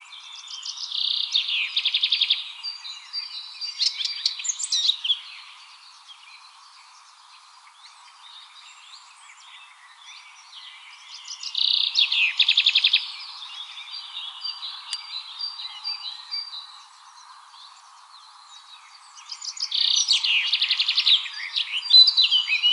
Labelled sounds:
Common Chaffinch (Fringilla coelebs)
- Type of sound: song
- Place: Siebentischwald, Augsburg, Bavarian Swabia, Bavaria, Germany
- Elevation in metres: 500
- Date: 2011-04-22